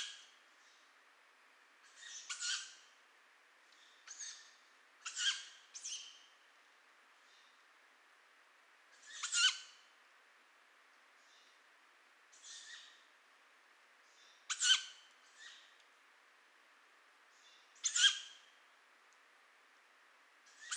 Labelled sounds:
Tawny Owl (Strix aluco)
- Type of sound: begging call